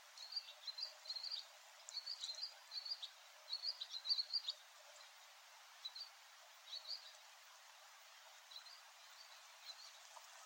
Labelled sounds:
Barn Swallow (Hirundo rustica)
- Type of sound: alarm call, flight call
- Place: Sikirevci, Općina Sikirevci, Brodsko-posavska županija, Croatia
- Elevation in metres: 80
- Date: 2021-08-18 17:00
- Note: Falco subbuteo alarm, HPF 800Hz